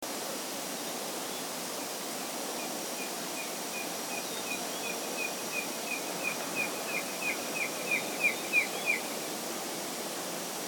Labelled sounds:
Red-crested Korhaan (Lophotis ruficrista)
- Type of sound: song
- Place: Benfontijn Gamereserve, Lejweleputswa, Free State, South Africa
- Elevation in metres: 1200
- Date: 2013-02-05